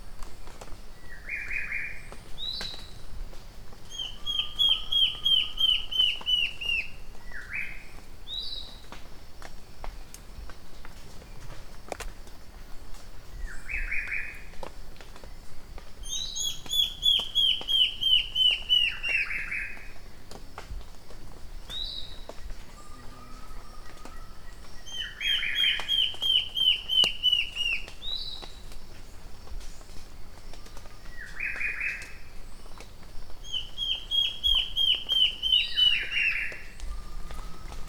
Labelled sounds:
Black-faced Antbird (Myrmoborus myotherinus)
- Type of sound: song